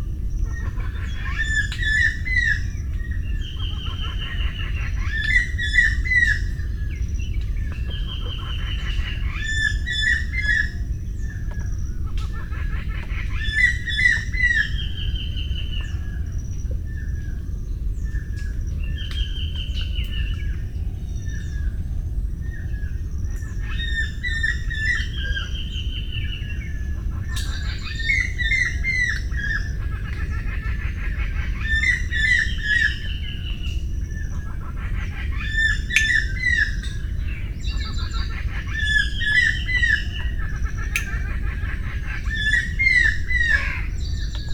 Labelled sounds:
Collared Kingfisher (Todiramphus chloris)
- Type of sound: call
- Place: Tiswadi (near Neura-O-Grande), North Goa, Goa, India
- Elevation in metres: 0
- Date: 2011-03-29 11:45